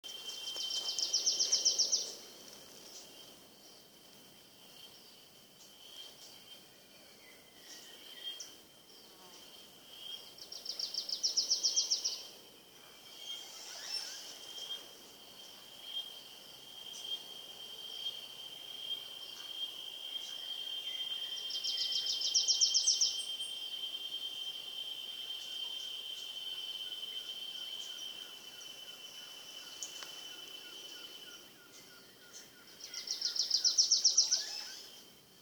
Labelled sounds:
Grace's Warbler (Setophaga graciae)
- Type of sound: song
- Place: Finca Cashapa (Sector Las Urupas), Rio Amarillo, Santa Rita, Copan, Honduras
- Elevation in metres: 800
- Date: 2015-04-04 06:30